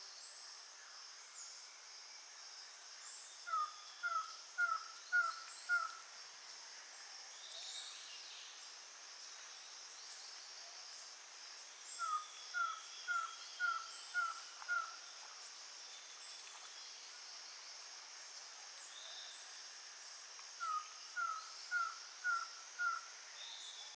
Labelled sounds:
White-shouldered Antshrike (Thamnophilus aethiops)
- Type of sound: song